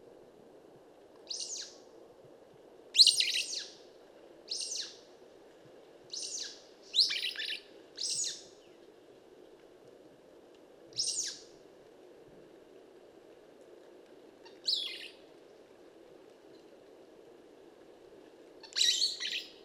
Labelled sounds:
Sulphur-bellied Flycatcher (Myiodynastes luteiventris)
- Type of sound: call